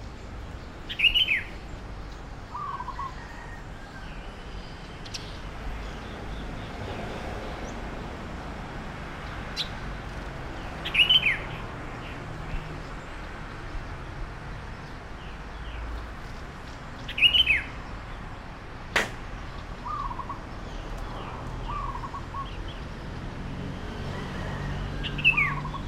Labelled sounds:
Sooty-headed Bulbul (Pycnonotus aurigaster)
- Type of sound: song